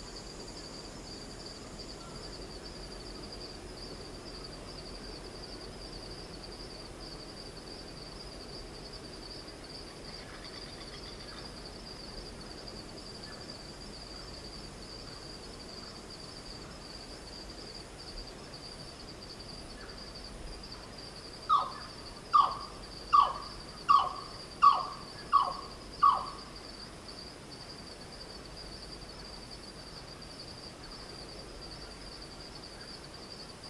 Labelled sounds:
Blue-winged Kookaburra (Dacelo leachii)